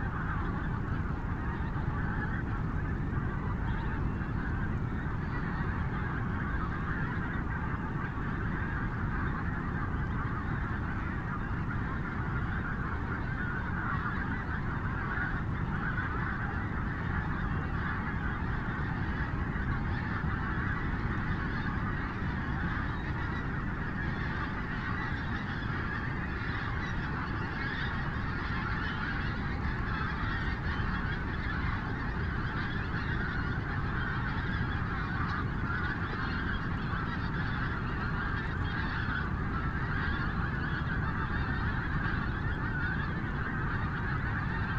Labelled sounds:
Pink-footed Goose (Anser brachyrhynchus)